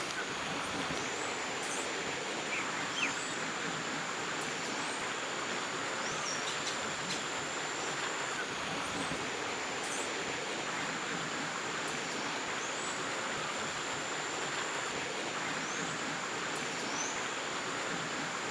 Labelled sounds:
Palm Tanager (Thraupis palmarum)
- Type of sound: call
- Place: Caturaí-Goiás Rio dos peixes, Brazil
- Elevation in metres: 700
- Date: 2023-05-25 10:09